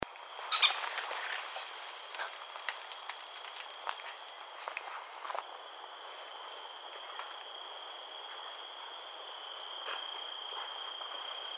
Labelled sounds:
Blood-eared Parakeet (Pyrrhura hoematotis)
- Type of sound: call
- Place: Paso de Choroni, Aragua, Venezuela
- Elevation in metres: 1600
- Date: 2008-01-29 15:35
- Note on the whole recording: Quiet foraging calls from a group perched about 10-12m up just on leeward (S) side of pass